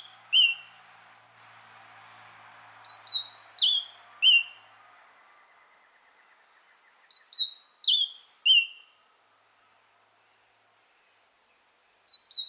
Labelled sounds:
Fawn-breasted Wren (Cantorchilus guarayanus)
- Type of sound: subsong